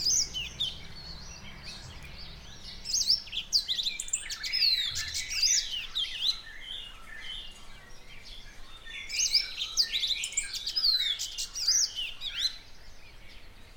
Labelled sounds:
Streaky Seedeater (Crithagra striolata)
- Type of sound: song